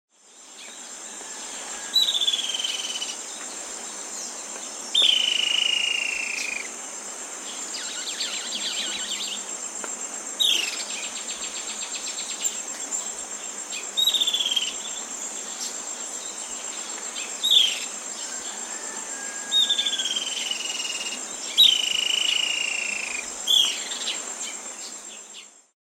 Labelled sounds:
Streak-headed Woodcreeper (Lepidocolaptes souleyetii)
- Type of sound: call
- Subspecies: esmeraldae
- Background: Pacific Antwren (Myrmotherula pacifica)
- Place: Esmeraldas: Playa de Oro, village and vicinity, Río Santiago, Ecuador
- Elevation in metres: 60
- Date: 1997-04-12
- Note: Moore et al. 2013: Bird Sounds of Ecuador DVD Family group